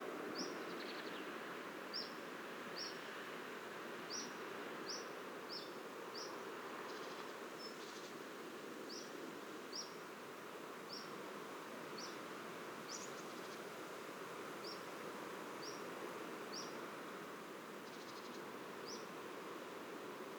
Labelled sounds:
Common Chiffchaff (Phylloscopus collybita)
- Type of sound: call
- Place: Piombino, Provincia di Livorno, Toscana, Italy
- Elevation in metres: 0
- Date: 2016-11-20 10:00